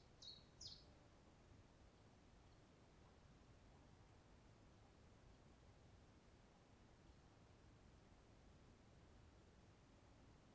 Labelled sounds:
Common Chiffchaff (Phylloscopus collybita)